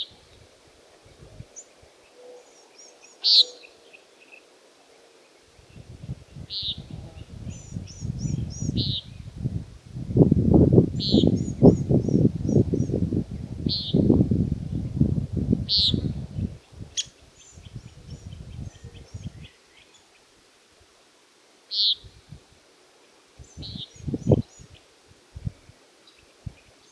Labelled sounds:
Common Nighthawk (Chordeiles minor)